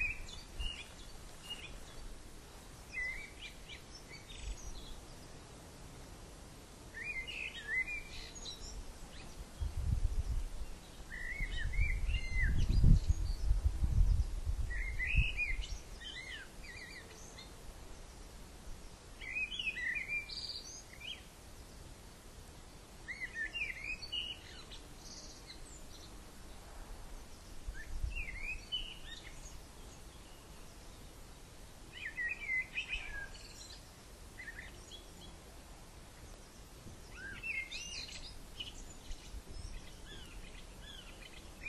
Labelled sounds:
Common Blackbird (Turdus merula)
- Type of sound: song